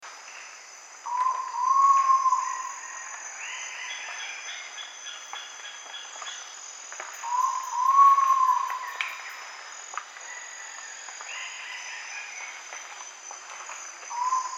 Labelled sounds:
Ivory-breasted Pitta (Pitta maxima)
- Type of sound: song
- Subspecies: maxima
- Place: north of Weda Resort, Central Halmahera, North Maluku (approx location), Indonesia
- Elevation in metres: 120
- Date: 2017-08-15 07:13